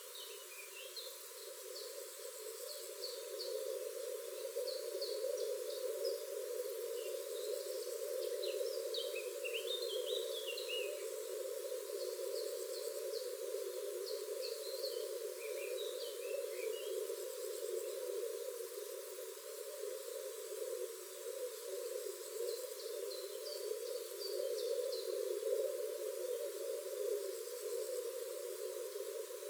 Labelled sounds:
Common Chiffchaff (Phylloscopus collybita)
- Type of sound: song